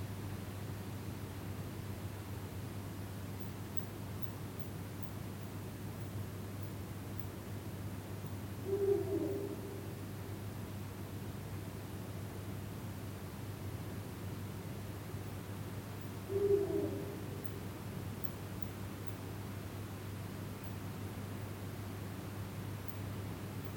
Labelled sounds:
Eurasian Eagle-Owl (Bubo bubo)